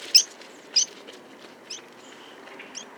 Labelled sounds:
Water Pipit (Anthus spinoletta)
- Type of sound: call, flight call
- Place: Gif-sur-Yvette, Essonne, Île-de-France, France
- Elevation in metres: 70
- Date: 2017-11-18 08:00